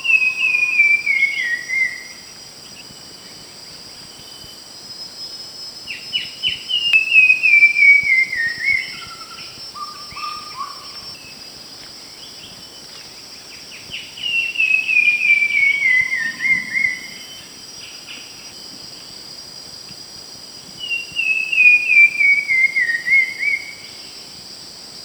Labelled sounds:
Rufous-crowned Babbler (Malacopteron magnum)